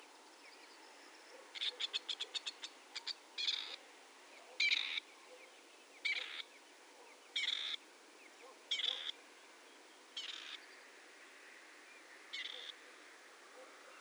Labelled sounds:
Grey Partridge (Perdix perdix)
- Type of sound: call, song
- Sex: male
- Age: adult
- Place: Réserve du GONm (near Saint-Sylvain), Calvados, Normandy, France
- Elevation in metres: 60
- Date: 2024-04-12 20:39